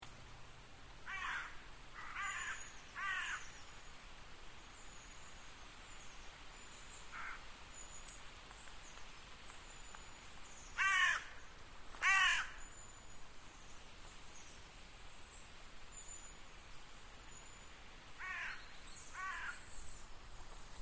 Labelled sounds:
Carrion Crow (Corvus corone)
- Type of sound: call
- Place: Kijfhoek, Meijendel, Zuid-Holland, Netherlands
- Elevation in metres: 0
- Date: 2009-07-08 17:30
- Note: three to four indiv in open woodland